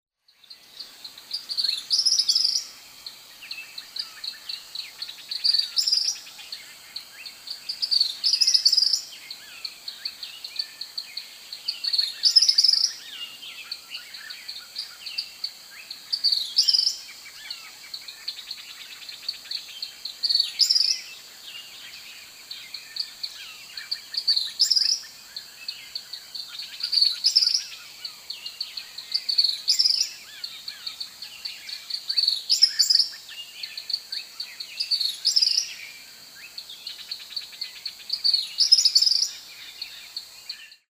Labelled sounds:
Tropical Kingbird (Tyrannus melancholicus)
- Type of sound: dawn song
- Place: by bridge on Bridge Road, Tubac, Arizona, United States
- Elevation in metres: 1000
- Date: 2019-07-26 05:06